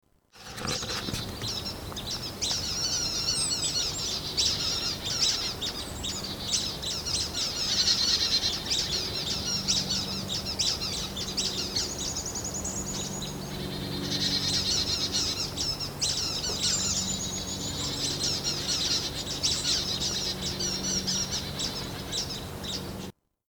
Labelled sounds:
Brown-headed Nuthatch (Sitta pusilla)
- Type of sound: scolding
- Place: Pocomoke Sound WMA, Somerset County, Maryland, United States
- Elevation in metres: 2
- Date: 2009-09-13 09:00
- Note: Very agitated scolding with mobbing flock